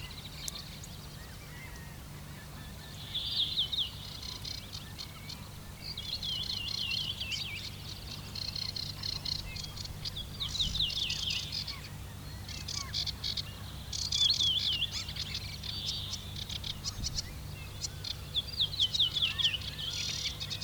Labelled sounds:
Sedge Warbler (Acrocephalus schoenobaenus)